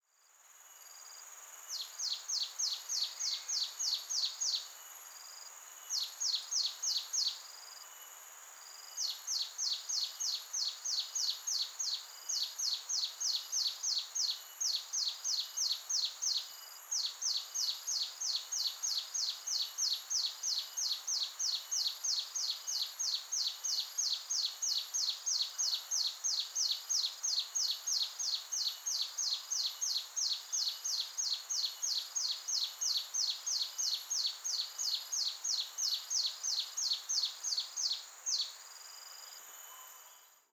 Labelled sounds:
Rufescent Prinia (Prinia rufescens)
- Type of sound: song
- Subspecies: extrema
- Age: adult
- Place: Gunung Nuang Recreational Forest, Hulu Langat District (near Hulu Langat), Selangor, Malaysia
- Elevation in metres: 160
- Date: 2022-07-17 11:30